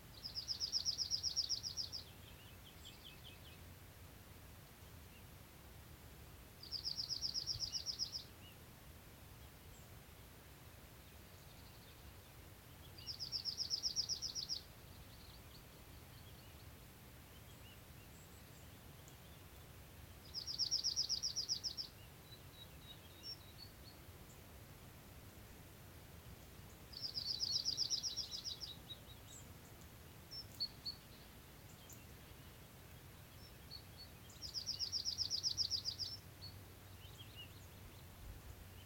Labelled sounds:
Cirl Bunting (Emberiza cirlus)
- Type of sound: song